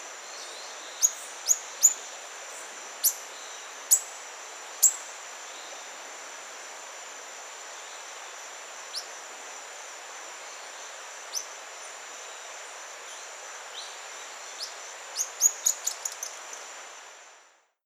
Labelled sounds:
Yellow-olive Flatbill (Tolmomyias sulphurescens)
- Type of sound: song
- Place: Rio Claro, Doradal, Antioquia, Colombia
- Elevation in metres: 400
- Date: 2018-07-12 06:30